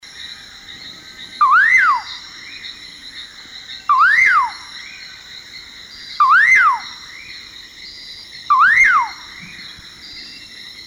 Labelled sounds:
Pauraque (Nyctidromus albicollis)
- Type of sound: song
- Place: Reserva Extrativista Alto Juruá. Foz do Breu, Brazil
- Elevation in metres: 240
- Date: 1999-09-11 05:15
- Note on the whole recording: terra firme forest edge behind settlement